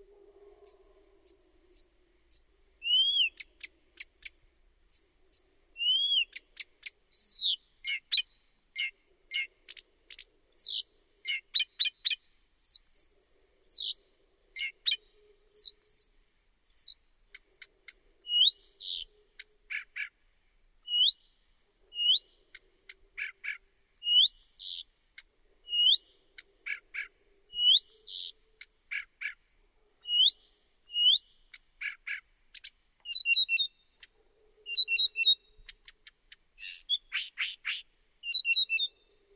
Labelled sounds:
Blyth's Reed Warbler (Acrocephalus dumetorum)
- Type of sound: song